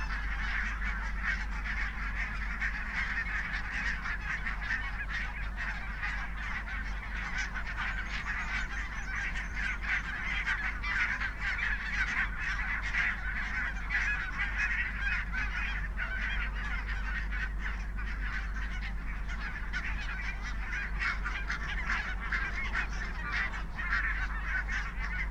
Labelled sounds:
Barnacle Goose (Branta leucopsis)